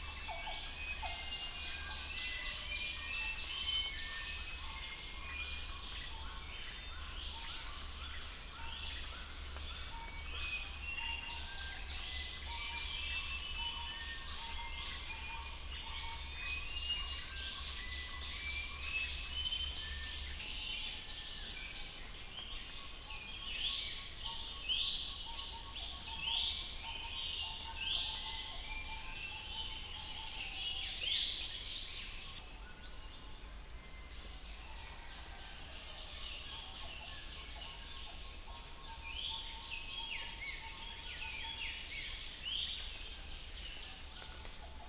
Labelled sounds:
Red-throated Barbet (Psilopogon mystacophanos)
- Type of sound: call, song
- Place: Tatau, Bahagian Bintulu, Sarawak, Malaysia
- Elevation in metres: 30
- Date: 2017-06-13 06:00
- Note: This is a file of three occurrences of a vocalization recorded at Bukit Sarang Conservation Area, Sarawak on June 13 2017. This is from a Wildlife Acoustics SM2+ recorder that we deployed at the sight, so no visual observations were made. The actual recording began at 0556 and the first occurrence of the unidentified sound happened about 17 minutes into the 1 hour long recording, the second at about 41 minutes and the third at about 57 minutes. The sound was not detected at other times in the recording. In this clipped version, I am including all three occurrences. In this recording, the sound begins about 3 seconds ending about 16s. A hooting sound that increases in speed. It ranges between 800-980 Hz. It occurs again at about 23s (ending about 31 s) and again at about 35s (ending ca. 42s). I am guessing this is a barbet but am not even 100% sure about that. It sounds most like a Coppersmith or Mountain Barbet, but the location is obviously wrong for those. Perhaps this is an alternate vocalization of some other barbet? Psilopogon chrysopogon comes to mind. There was a Psilopogon mystacophanos vocalizing throughout the hour long recording (and a couple times in this clip) as well as a P. duvauceli. Any leads would be much appreciated!